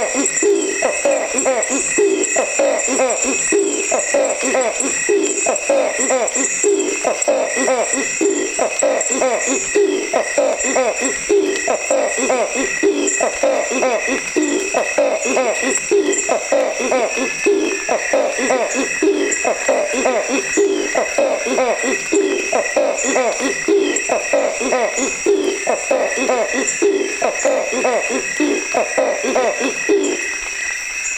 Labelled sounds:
Nkulengu Rail (Himantornis haematopus)
- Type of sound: call